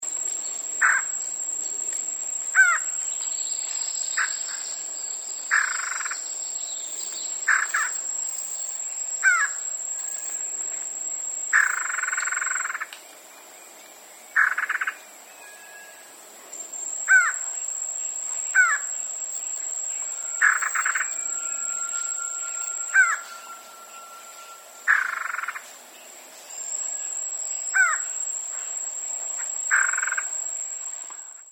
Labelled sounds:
Natterer's Slaty Antshrike (Thamnophilus stictocephalus)
- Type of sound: call
- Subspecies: stictocephalus
- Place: Pousada Thaimaçu. Rio São Benedito, Brazil
- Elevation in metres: 180
- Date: 2003-04-08 08:47
- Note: Terra firme forest. Calls by male, after playback